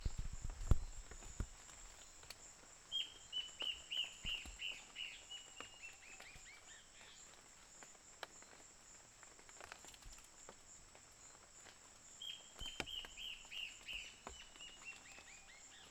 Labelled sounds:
Peruvian Warbling Antbird (Hypocnemis peruviana)
- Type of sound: ? song
- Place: Brazil
- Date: 2009-04-14